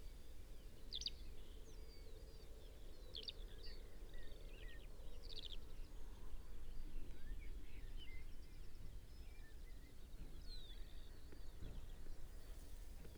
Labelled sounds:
Eurasian Skylark (Alauda arvensis)
- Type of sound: call, flight call
- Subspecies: arvensis
- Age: adult
- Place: Ryedale District (near West Lutton), North Yorkshire, England, United Kingdom
- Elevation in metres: 120
- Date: 2023-06-28 08:13
- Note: Skylark call ... trill ... not edited ... background noise